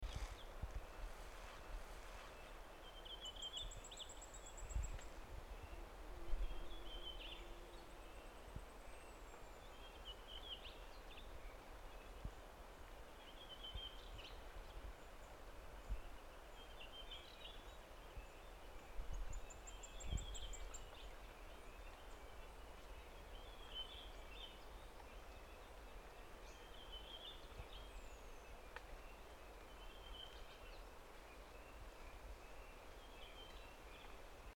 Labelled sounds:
Glossy-black Thrush (Turdus serranus)
- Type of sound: song
- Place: Cerro el Inglés, Choco, Colombia
- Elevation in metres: 2200
- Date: 2015-09-12 06:30
- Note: Hola! no tengo mucha información sobre el hábitat en la que fueron grabados estos cantos, porque es un archivo de hace varios años. Hay dos cantos en la grabación que no he podido identificar. Agradecería si alguien puede ayudarme con la identificación de estos. Muchas gracias!